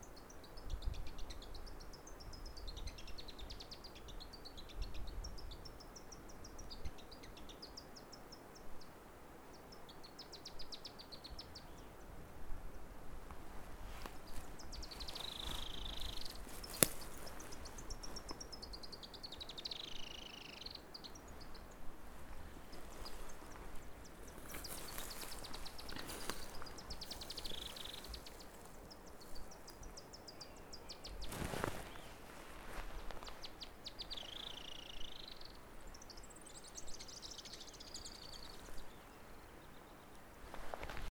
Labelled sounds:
Buff-winged Cinclodes (Cinclodes fuscus)